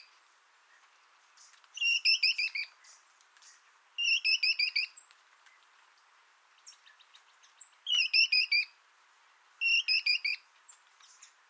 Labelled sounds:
Paramillo Tapaculo (Scytalopus canus)
- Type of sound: song